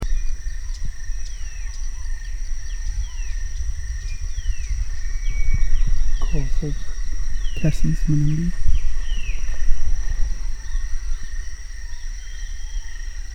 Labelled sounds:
Cassin's Malimbe (Malimbus cassini)
- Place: Belize, Cabinda, Angola
- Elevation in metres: 360
- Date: 2023-06-07 10:00
- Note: First record of Cassin's Malimbe for Angola. Associated with the following publication: Mills MSL, Ferreira R, Vaz Pinto P. 2023. Twenty-three new bird species for Angola, including Mayombe National Park in Cabinda Province, and other noteworthy records. Ostrich 2023: 1-8